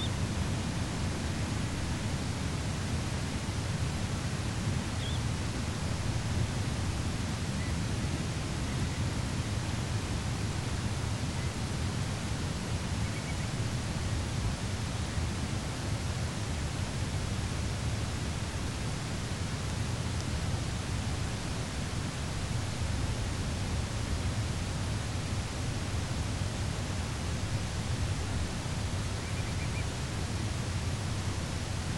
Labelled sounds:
Eurasian Whimbrel (Numenius phaeopus)
- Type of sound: nocturnal flight call